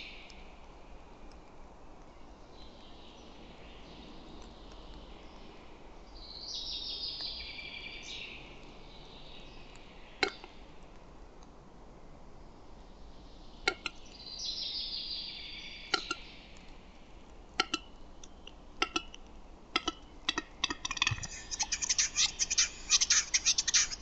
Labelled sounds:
Western Capercaillie (Tetrao urogallus)